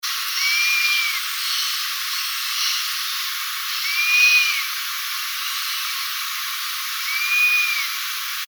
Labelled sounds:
Chestnut-capped Puffbird (Bucco macrodactylus)
- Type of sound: song
- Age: adult
- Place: Iranduba, Amazonas, Brazil
- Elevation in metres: 20
- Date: 2021-02-21 10:30
- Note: No significant modification. Individual not seen, but in dense várzea forest